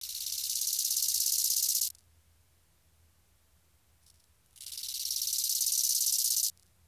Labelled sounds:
Chorthippus biguttulus
- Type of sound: calling song
- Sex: male
- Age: adult
- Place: Terletse Heide, Netherlands
- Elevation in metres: 80
- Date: 1993-09-03
- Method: studio recording
- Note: 1m, resonantie en bandstoring, 23,8°C, setting:3,5